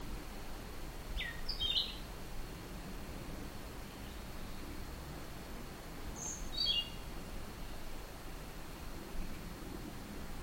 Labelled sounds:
Andean Solitaire (Myadestes ralloides)
- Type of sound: song
- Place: La Playa de Belen, ANUC Los Estoraques, Sector Piritama, Norte de Santander, Colombia
- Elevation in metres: 1650
- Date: 2005-06-26 17:14